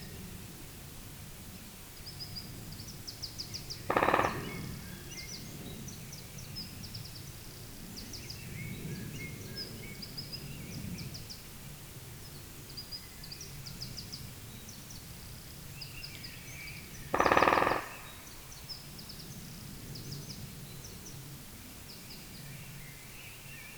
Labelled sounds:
Great Spotted Woodpecker (Dendrocopos major)
- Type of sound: drumming